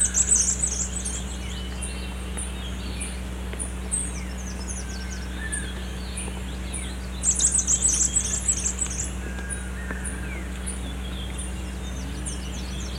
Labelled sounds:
Blue-capped Tanager (Sporathraupis cyanocephala)
- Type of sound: song